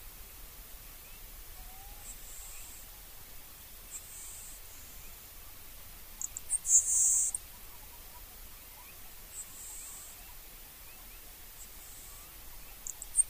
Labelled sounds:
LeConte's Sparrow (Ammospiza leconteii)
- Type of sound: song